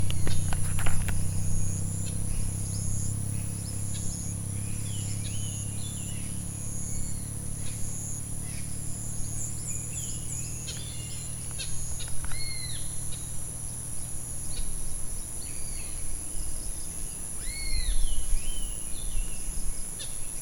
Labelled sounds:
Mindanao Hornbill (Penelopides affinis)
- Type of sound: call
- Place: Dinagat Island, Philippines
- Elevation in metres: 150
- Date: 2019-04-10 08:30